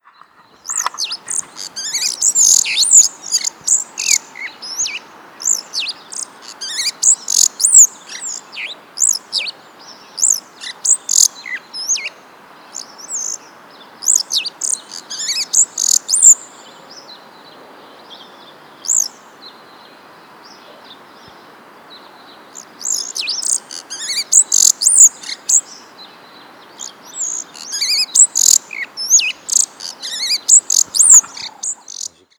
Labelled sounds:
Fiscal Flycatcher (Melaenornis silens)
- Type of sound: song
- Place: Heidelberg (near Still Bay), South Cape DC, Western Cape, South Africa
- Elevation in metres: 10
- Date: 2019-03-20 06:30
- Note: Bird calling from tree in suburbia